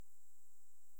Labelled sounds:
Dark Bush-cricket (Pholidoptera griseoaptera)
- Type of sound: calling song
- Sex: male
- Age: adult
- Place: Vaals, Vijlen, Groenenweg, Netherlands
- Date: 2017-09-16 00:00